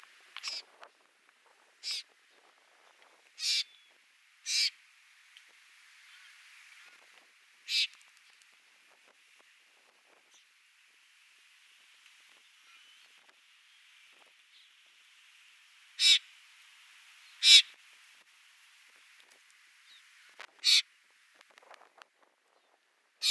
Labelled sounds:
Espanola Mockingbird (Mimus macdonaldi)
- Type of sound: begging call
- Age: juvenile
- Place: Isla Santa María (Floreana) (Cab. en Pto. Velasco Ibarra), San Cristobal, Islas Galápagos, Ecuador
- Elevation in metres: 10
- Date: 2023-06-24 08:30
- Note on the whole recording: Begging calls of single juvenile on Espanola Island. It is recording while following a single adult, begging while moving through low bushes in area with nesting Nazca Boobies. Nota bene: google map does not seem to identify correctly some Galapagos islands. For my entries, I have identified the island on the map, but google map sometimes notes a different island location and island name for Xeno-Canto display